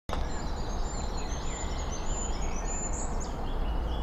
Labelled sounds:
Goldcrest (Regulus regulus)
- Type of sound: song
- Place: Oder-Spree (near Heidesee), Brandenburg, Germany
- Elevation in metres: 40